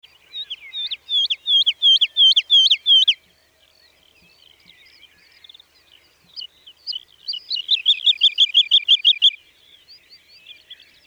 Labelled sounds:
Woodlark (Lullula arborea)
- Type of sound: song
- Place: Weißenburg-Gunzenhausen (near Dittenheim), Middle Franconia, Bavaria, Germany
- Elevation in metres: 420
- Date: 2013-03-30 07:30